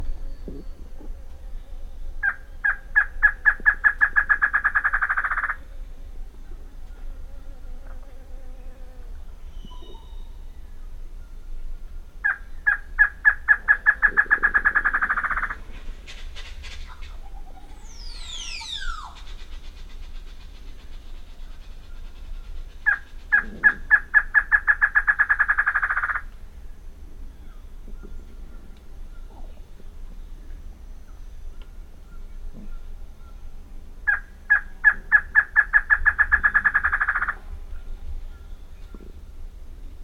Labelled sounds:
Natterer's Slaty Antshrike (Thamnophilus stictocephalus)
- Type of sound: song
- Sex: male
- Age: adult
- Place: Vaca Diez, Departamento del Beni, Bolivia
- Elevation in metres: 160
- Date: 2021-09-02 06:48
- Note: This male had no red iris but a black iris. However this sound is as a Thamnophilus stictocephalus. We did not observe any T. sticturus here